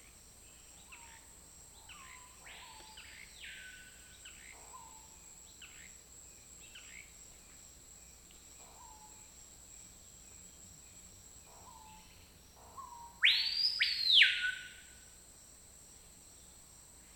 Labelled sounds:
Screaming Piha (Lipaugus vociferans)